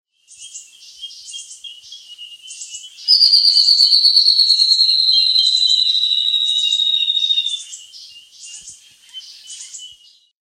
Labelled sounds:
Sierra Nevada Antpitta (Grallaria spatiator)
- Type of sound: song
- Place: Santa Marta Lorenzo road, Magdalena, Colombia
- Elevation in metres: 500
- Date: 1994-01-03 06:00
- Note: ID certainty 100%. (Archiv. tape 24 side A track 55 seq. A)